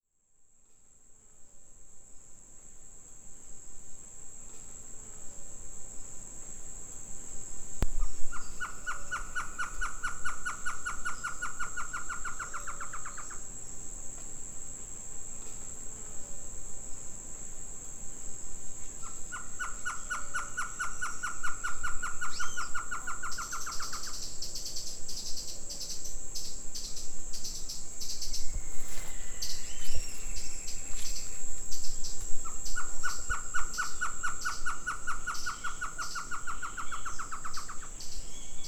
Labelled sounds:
Great Antshrike (Taraba major)
- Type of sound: song
- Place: Reserva Natural Playa Guio, San José del Guaviare, Guaviare, Colombia
- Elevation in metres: 180
- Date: 2013-07-02 13:14